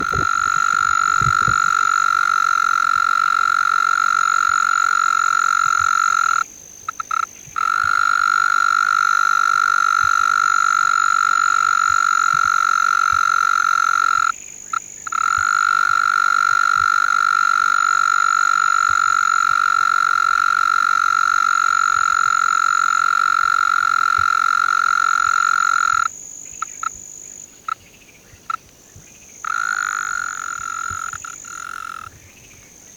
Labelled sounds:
European mole cricket (Gryllotalpa gryllotalpa)
- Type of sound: calling song
- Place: Arrondissement de Lons-le-Saunier (near Desnes), Jura, Bourgogne-Franche-Comté, France
- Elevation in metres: 200
- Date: 2023-06-03